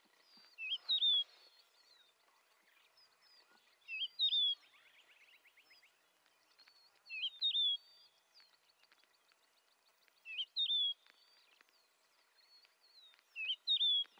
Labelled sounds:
Rufous-naped Lark (Mirafra africana)
- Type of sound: song
- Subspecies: tropicalis
- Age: adult
- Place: Maasai Mara, Narok County, Kenya
- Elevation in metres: 1500
- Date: 2021-01-26 10:53
- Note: Same bird as XC774395, singing on low dry bush in savannah. Recording extracted from camera video. Amplified and high pass filters applied using Audacity